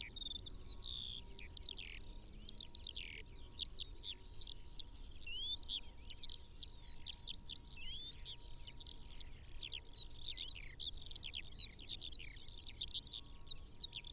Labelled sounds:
Eurasian Skylark (Alauda arvensis)
- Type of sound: song
- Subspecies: arvensis
- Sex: male
- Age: adult
- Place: Ryedale District (near West Lutton), North Yorkshire, England, United Kingdom
- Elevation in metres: 120
- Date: 2023-06-28 07:50